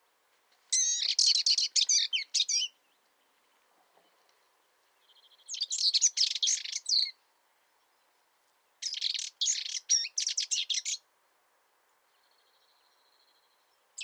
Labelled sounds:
Moltoni's Warbler (Curruca subalpina)
- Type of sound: song
- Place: Ersa, Haute-Corse, Corsica, France
- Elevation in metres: 0
- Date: 2019-04-15 07:00